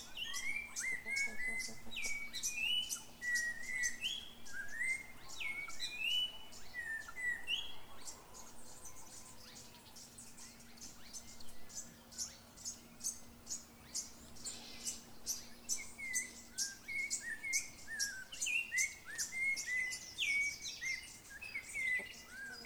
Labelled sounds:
Yellow-backed Oriole (Icterus chrysater)
- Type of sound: song